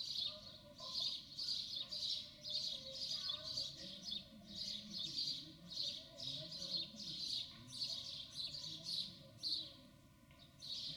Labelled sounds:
House Sparrow (Passer domesticus)